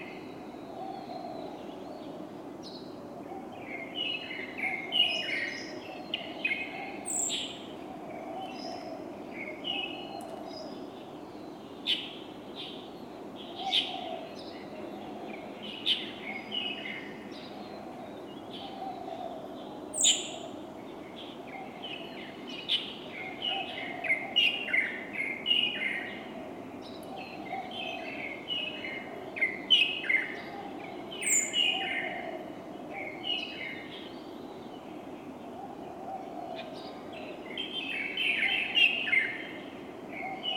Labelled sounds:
Pale Thrush (Turdus pallidus)
- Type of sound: call